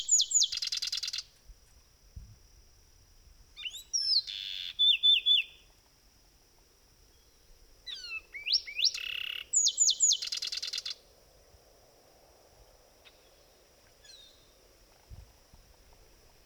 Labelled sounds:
Zapata Wren (Ferminia cerverai)
- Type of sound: song
- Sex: male
- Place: Cienaga de Zapata, Matanzas, Cuba
- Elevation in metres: 5
- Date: 2017-03-15 09:00
- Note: I presume the bird was a male, by virtue of its vigourous song. To be honest, I hardly looked at the bird to try to determine its sex, rather I concentrated on trying to get recordings in difficult circumstances, with much background noise. At first the bird was attracted by playback by another person, but once the birding group had left I stayed back and waited and the bird returned and started to sing again. Not a woodpecker, but still very satisfying. One of the most range restricted and rarest birds in the world in fact! Recording not edited in any way